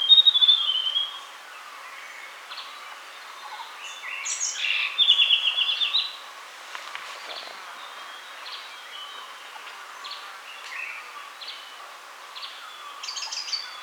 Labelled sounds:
Blue-throated Blue Flycatcher (Cyornis rubeculoides)
- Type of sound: song